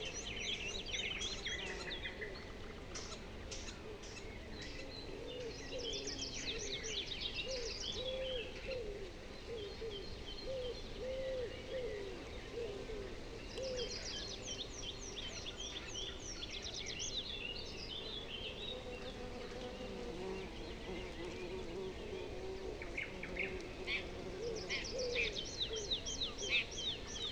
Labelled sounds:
Red-backed Shrike (Lanius collurio)
- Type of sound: song